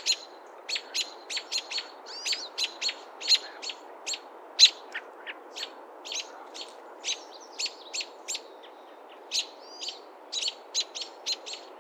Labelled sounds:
American Robin (Turdus migratorius)